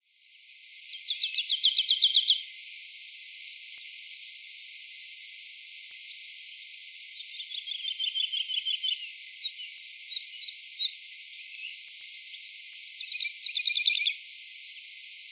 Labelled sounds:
Woodlark (Lullula arborea)
- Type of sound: song
- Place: Promenaden Ljungheden (near Gothenburg), Mölndal Municipality, Västra Götalands län, Sweden
- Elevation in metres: 90
- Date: 2022-04-05 07:56